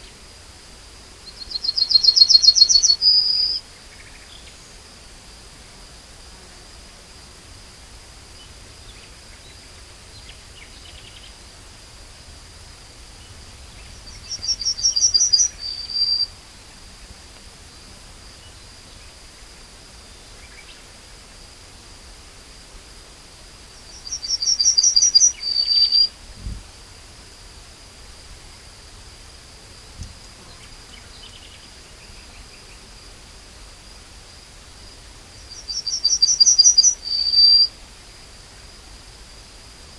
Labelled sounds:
Yellowhammer (Emberiza citrinella)
- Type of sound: song